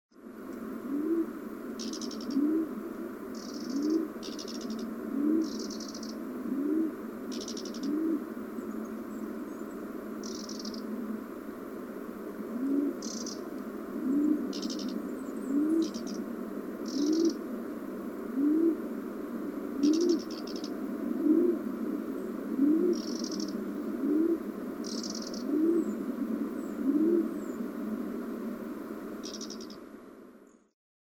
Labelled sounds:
Band-tailed Pigeon (Patagioenas fasciata)
- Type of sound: song
- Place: Hacienda Las Cruces (Area La Ceja), Toche, Municipio Ibague, Tolima, Colombia
- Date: 1998-06-18